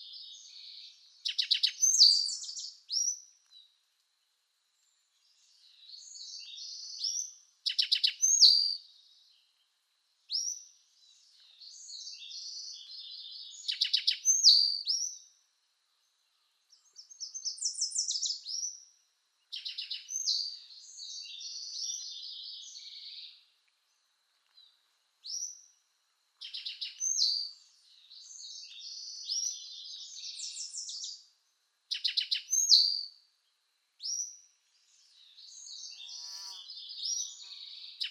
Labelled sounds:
Cordilleran Flycatcher (Empidonax occidentalis)
- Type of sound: call